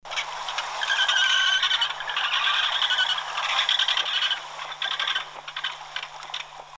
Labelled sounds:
Snares Penguin (Eudyptes robustus)
- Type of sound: call
- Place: Snares Island, New Zealand
- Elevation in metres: 3
- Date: 2000-11-25 09:00